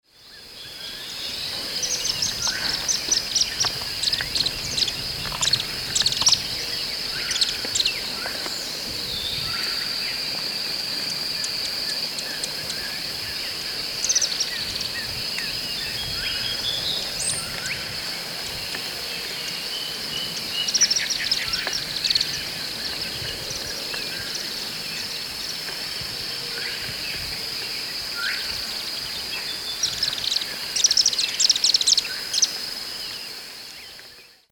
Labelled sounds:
Short-tailed Swift (Chaetura brachyura)
- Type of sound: flight call
- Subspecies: ocypetes
- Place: Loja: Macará-Zapotillo road, Ecuador
- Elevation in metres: 600